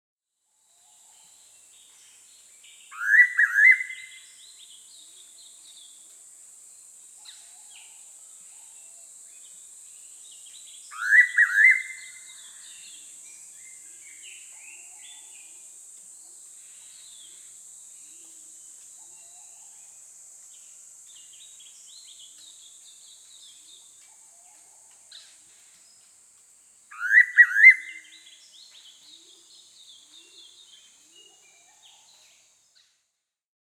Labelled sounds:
Noisy Pitta (Pitta versicolor)
- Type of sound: song
- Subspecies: intermedia
- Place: Julatten, Mareeba Shire, Queensland, Australia
- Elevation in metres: 460
- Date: 2020-01-15 08:30